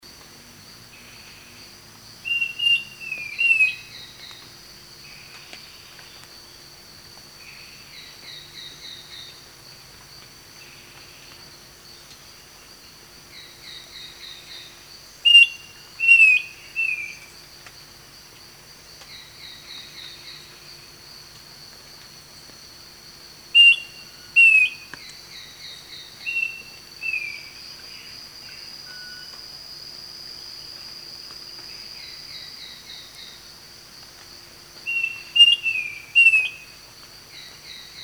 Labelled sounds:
Chestnut-backed Antbird (Poliocrania exsul)
- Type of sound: song
- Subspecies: maculifer
- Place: El Oro: Reserva Buenaventura 9 km WNW Piñas, Ecuador
- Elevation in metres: 650
- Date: 2008-01-19 07:10